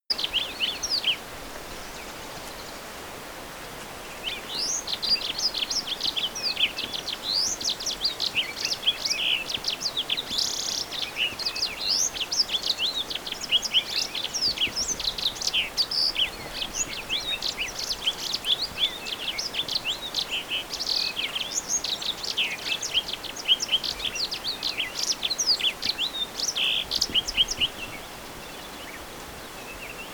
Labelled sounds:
Brimstone Canary (Crithagra sulphurata)
- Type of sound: song
- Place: Banda-cottage, forest edge, agricultur landscape, Mafwemiro forest, Mpwapwa, Dodoma Region, Tanzania
- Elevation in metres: 1864
- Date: 2019-06-17 09:03